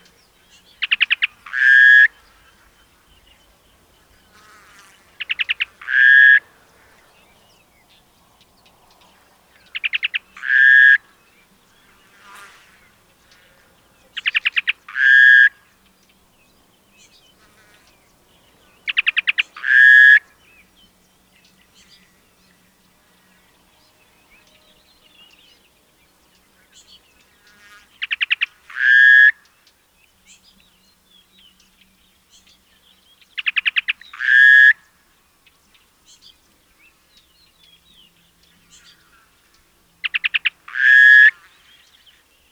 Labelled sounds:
Brubru (Nilaus afer)
- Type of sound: song